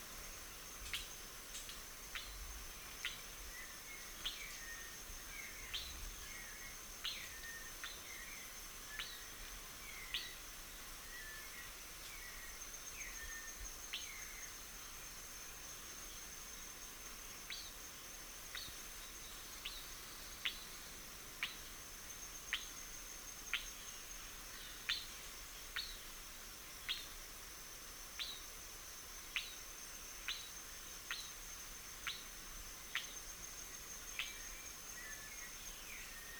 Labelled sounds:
Black-fronted Piping Guan (Pipile jacutinga)
- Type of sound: call